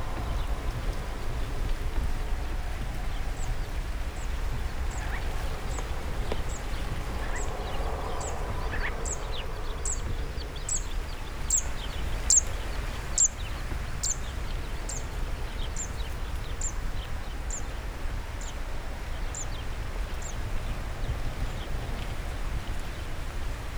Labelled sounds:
Zitting Cisticola (Cisticola juncidis)
- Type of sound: flight call
- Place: Mas d'Agon, Camargue, France
- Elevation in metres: 0
- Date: 2023-07-23 09:00